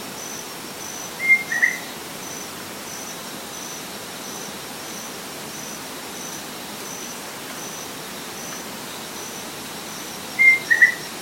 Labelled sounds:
Whiskered Wren (Pheugopedius mystacalis)
- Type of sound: call
- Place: PRN Barbas -Bremen // Sendero Yarumal, Colombia
- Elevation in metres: 1700
- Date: 2020-10-03 11:30
- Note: Pheugopedius mystacalis at PRN Barbas -Bremen // Sendero Yarumal